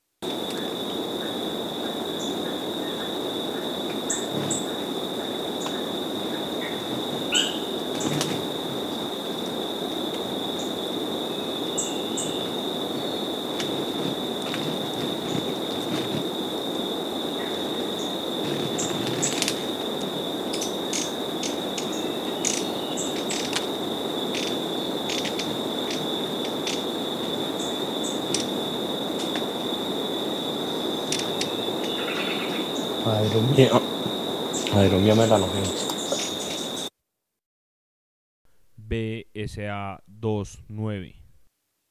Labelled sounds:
Speckled Hummingbird (Adelomyia melanogenys)
- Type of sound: call
- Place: Río Gazaunta cuenca alta, Miralindo, Medina, Cundinamarca, Colombia
- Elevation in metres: 1200